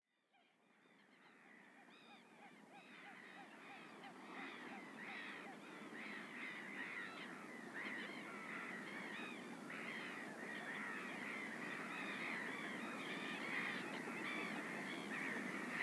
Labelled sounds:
White-backed Stilt (Himantopus melanurus)
- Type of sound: flight call
- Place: Laguna Batuco, Región Metropolitana, Chile
- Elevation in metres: 480
- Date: 2020-12-10 06:30